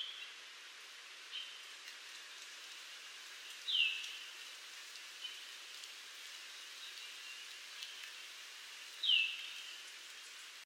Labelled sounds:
Elegant Euphonia (Chlorophonia elegantissima)
- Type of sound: call